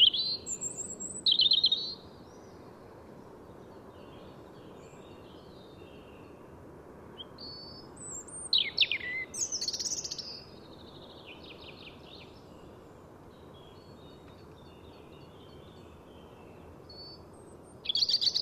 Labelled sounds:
European Robin (Erithacus rubecula)
- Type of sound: song